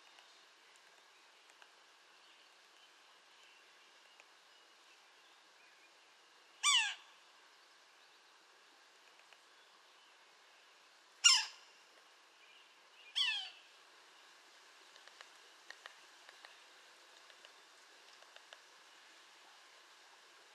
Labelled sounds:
Red-naped Sapsucker (Sphyrapicus nuchalis)
- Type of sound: call